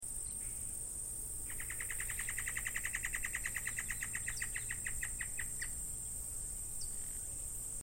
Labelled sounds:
Great Antshrike (Taraba major)
- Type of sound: song
- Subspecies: major
- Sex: male
- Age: adult
- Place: Federal, Entre Ríos, Argentina
- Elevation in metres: 60
- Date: 2020-03-15 09:00